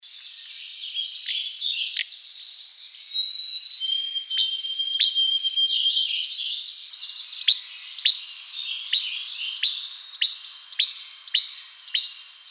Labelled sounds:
Least Flycatcher (Empidonax minimus)
- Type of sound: song
- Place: Beatton Provincial Park, British Columbia, Canada
- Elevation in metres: 700
- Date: 2014-06-18 03:49
- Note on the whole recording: Individual No 2 recorded today, 2nd recording of it; little growls in flight, flew at least five times in first half of recording, little fluttering flights at medium height giving a growl, perhaps a growl or two perched as well [not the flight song described by BNA, but seemed like a stylized flight with a vocalization given); growls are at 0:01 (2x), 0:26 (3x), 0:50 (1x), 1:05 (3x), 1:27.5 (1x), 1:46.6 (1x), 1:59.5 (1x); interval shortened at 0:07 by 15 seconds